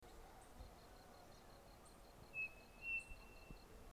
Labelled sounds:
Striped Cuckoo (Tapera naevia)
- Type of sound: song
- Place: San Marcos, Cajamarca, Peru
- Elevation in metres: 2300
- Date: 2006-12-05